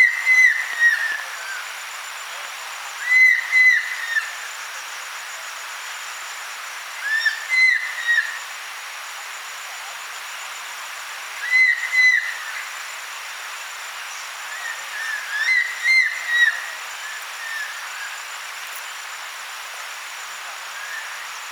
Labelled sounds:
Stork-billed Kingfisher (Pelargopsis capensis)
- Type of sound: call